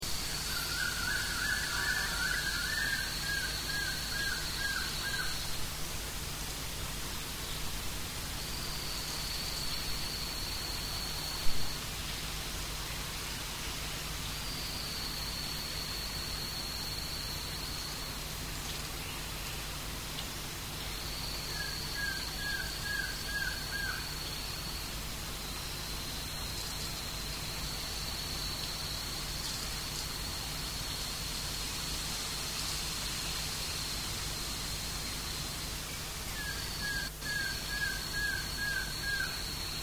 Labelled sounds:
White-bearded Antshrike (Biatas nigropectus)
- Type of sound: dawn song
- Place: Parque do Zizo, Sao Paulo State, Brazil
- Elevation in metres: 630
- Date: 2005-11-24 7:00